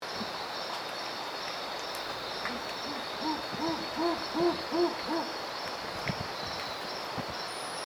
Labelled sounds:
Mottled Owl (Strix virgata)
- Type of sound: song
- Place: Cristalino Jungle Lodge, Alta Floresta, Mato Grosso, Brazil
- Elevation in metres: 260
- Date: 2018-08-08 02:00
- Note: about 50ft away in trees in open yard